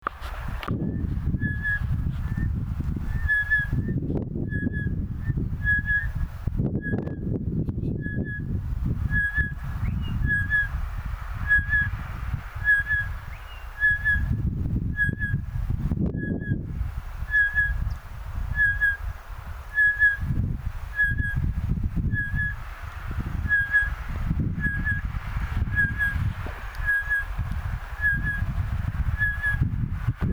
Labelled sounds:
Southern Boubou (Laniarius ferrugineus)
- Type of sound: call
- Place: Hwiti Mountain, Haernertsburg, Limpopo, South Africa
- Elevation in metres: 1800
- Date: 2018-11-19 11:30